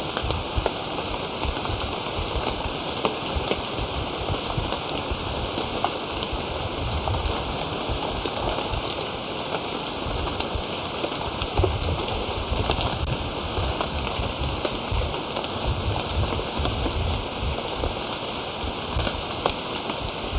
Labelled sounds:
Andean Laniisoma (Laniisoma buckleyi)
- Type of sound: song